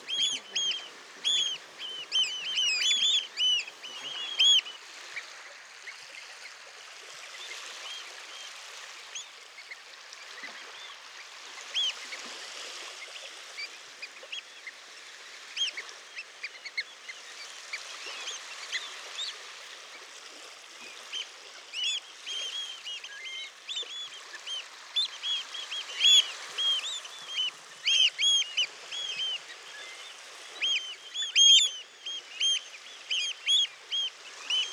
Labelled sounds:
Eurasian Oystercatcher (Haematopus ostralegus)
- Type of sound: flight call
- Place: Saint-Quentin-en-Tourmont, Somme, Hauts-de-France, France
- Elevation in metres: 10
- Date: 2020-10-17 07:30